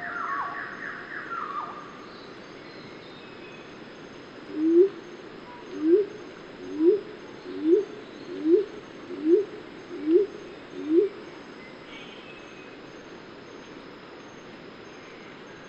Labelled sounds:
Superb Fruit Dove (Ptilinopus superbus)
- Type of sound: song